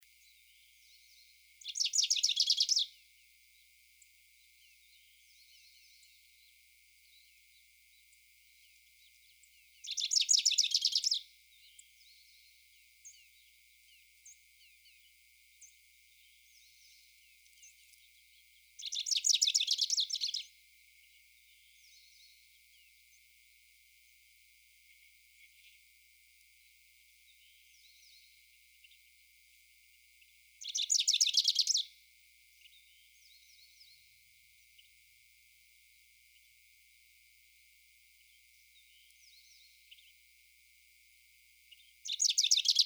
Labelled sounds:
Rufous-crowned Sparrow (Aimophila ruficeps)
- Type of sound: song
- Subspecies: scottii
- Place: Silver Creek, Cave Creek Canyon, Cochise County, Arizona, United States
- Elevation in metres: 1500
- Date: 2011-09-02 08:16
- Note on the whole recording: most of bad power line feedback filtered, but not all; 2nd recording of this bird